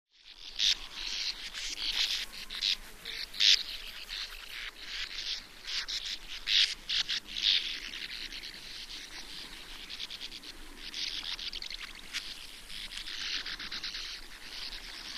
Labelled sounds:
Sand Martin (Riparia riparia)
- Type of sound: call
- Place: Korghalzyn, Kazakhstan
- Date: 2023-05-28 17:00